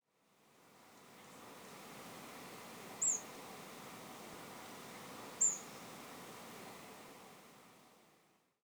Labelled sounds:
Olive-backed Pipit (Anthus hodgsoni)
- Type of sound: call, flight call
- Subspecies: hodgsoni
- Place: Tianlin Community, Shanghai, China
- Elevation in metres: 10
- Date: 2023-12-04 06:17